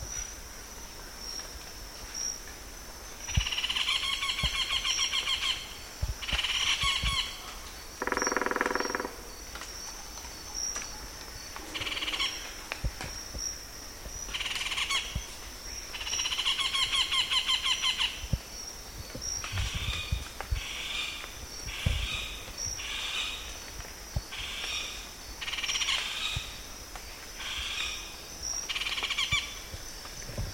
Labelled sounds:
Yellow-tufted Woodpecker (Melanerpes cruentatus)
- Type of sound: song